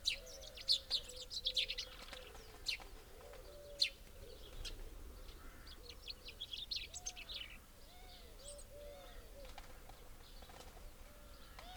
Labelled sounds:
Common Chaffinch (Fringilla coelebs)
- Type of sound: subsong